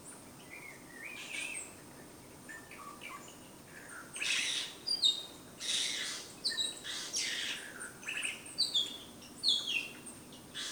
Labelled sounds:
Hair-crested Drongo (Dicrurus hottentottus)
- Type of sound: song